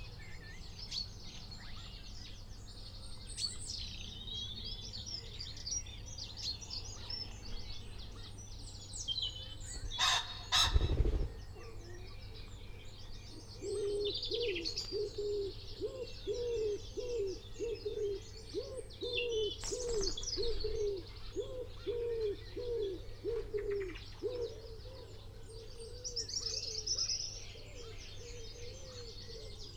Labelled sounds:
European Robin (Erithacus rubecula)
- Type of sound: song